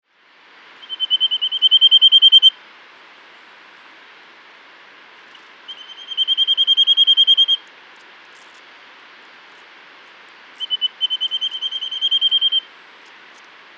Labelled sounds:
Corsican Nuthatch (Sitta whiteheadi)
- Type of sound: song
- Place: Georges de la Restonica, Corsica, France
- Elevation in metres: 850
- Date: 2018-04-06 14:59